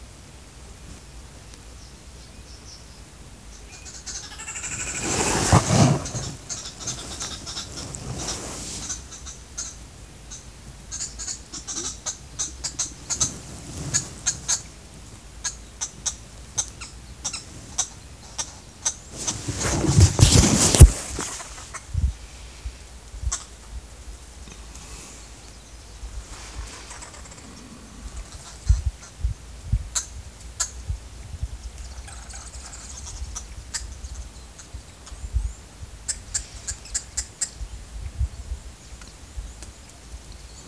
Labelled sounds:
Green Wood Hoopoe (Phoeniculus purpureus)
- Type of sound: call
- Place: Lusaka, Lusaka Province, Zambia
- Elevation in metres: 1200
- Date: 2019-08-17 06:17
- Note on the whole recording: Family group waking up and chattering around nest in miombo woodland. Gain increased